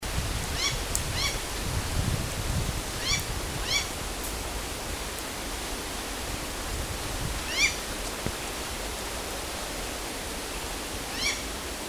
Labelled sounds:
African Wattled Lapwing (Vanellus senegallus)
- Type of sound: call
- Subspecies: senegallus
- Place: Winneba Plains, Ghana
- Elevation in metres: 100
- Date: 2010-03-02
- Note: Two birds next to a water hole at Winneba Plains